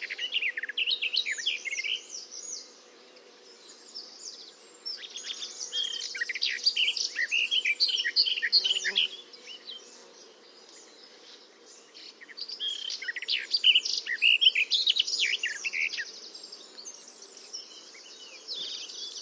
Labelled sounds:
Garden Warbler (Sylvia borin)
- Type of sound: song